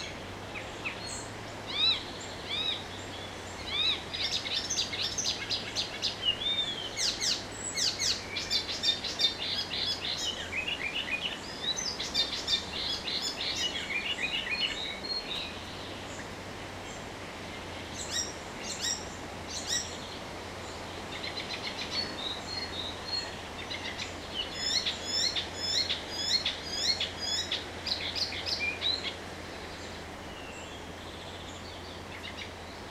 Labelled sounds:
Icterine Warbler (Hippolais icterina)